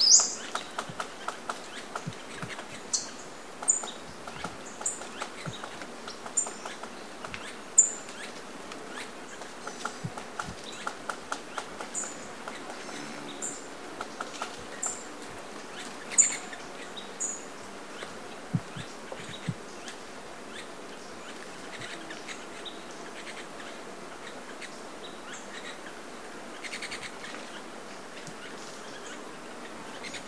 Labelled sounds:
Nutting's Flycatcher (Myiarchus nuttingi)
- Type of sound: call